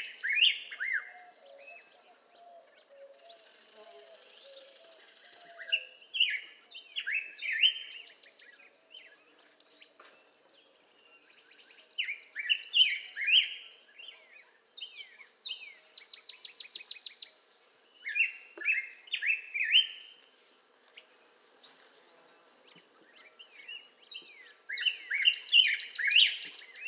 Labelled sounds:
Yellow Grosbeak (Pheucticus chrysopeplus)